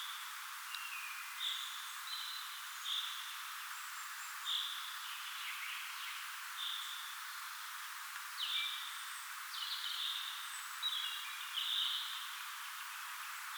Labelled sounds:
Common Chaffinch (Fringilla coelebs)